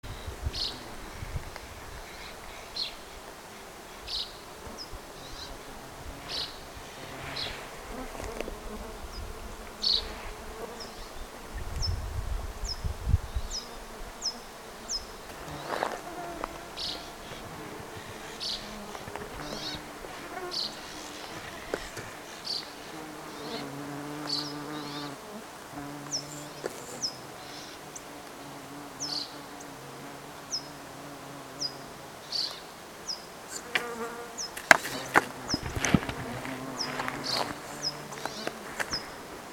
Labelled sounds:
Brambling (Fringilla montifringilla)
- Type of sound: begging call, call
- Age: juvenile
- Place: Momskiy Natsional'nyy Ulus, Sakha Republic, Russian Federation
- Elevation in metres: 750
- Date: 2021-07-06 07:00